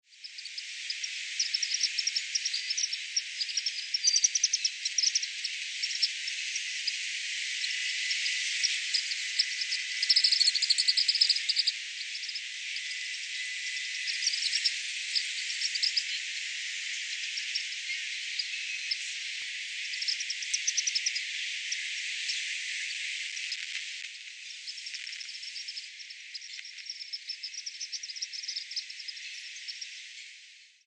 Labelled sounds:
African Silverbill (Euodice cantans)
- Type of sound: call
- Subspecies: orientalis
- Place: JK International Airport, Nairobi, Kenya
- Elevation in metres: 1600
- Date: 2016-11-23 13:30